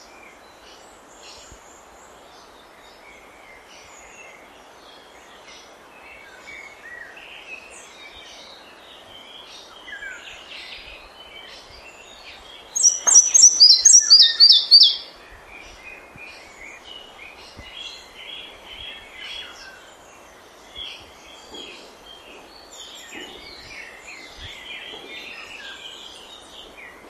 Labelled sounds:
Red-breasted Flycatcher (Ficedula parva)
- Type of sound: song